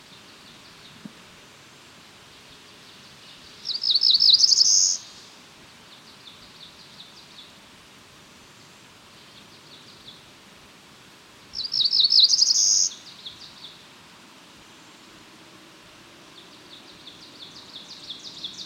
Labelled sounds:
Cerulean Warbler (Setophaga cerulea)
- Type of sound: song
- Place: Skinner State Park (near Hadley), Hampshire County, Massachusetts, United States
- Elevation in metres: 280
- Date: 2021-05-26 06:00